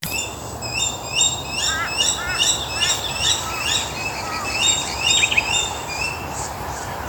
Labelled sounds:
Brown Goshawk (Accipiter fasciatus)
- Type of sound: call
- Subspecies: fasciatus
- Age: adult
- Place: Aspley, Brisbane City, Queensland, Australia
- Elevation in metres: 30
- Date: 2020-10-03 09:35